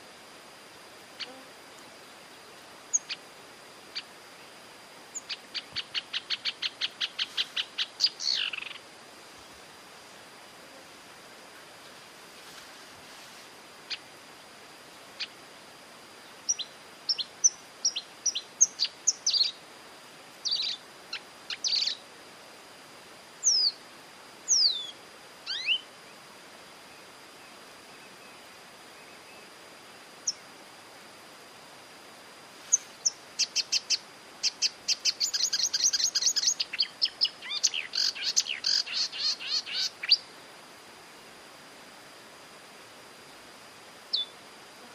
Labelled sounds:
Marsh Warbler (Acrocephalus palustris)
- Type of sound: song